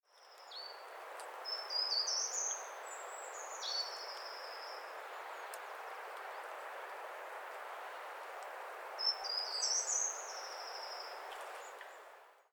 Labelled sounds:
Short-toed Treecreeper (Certhia brachydactyla)
- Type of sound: song
- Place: Gmina Iłowo-Osada (near Iłowo-Osada), Działdowo County, Warmian-Masurian Voivodeship, Poland
- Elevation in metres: 170
- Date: 2016-03-27 12:30